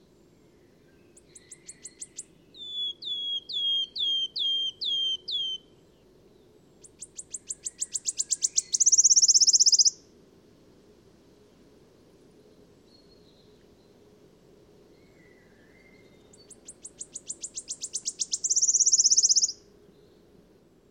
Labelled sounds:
Wood Warbler (Phylloscopus sibilatrix)
- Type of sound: song
- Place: Sjöryd, Dättern, Västra Götalands län, Sweden
- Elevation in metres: 50
- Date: 2019-05-14 10:00